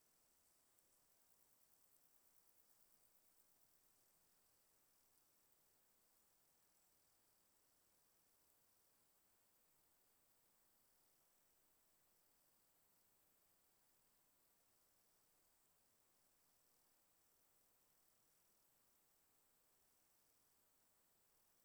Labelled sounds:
Chorthippus binotatus
- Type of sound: calling song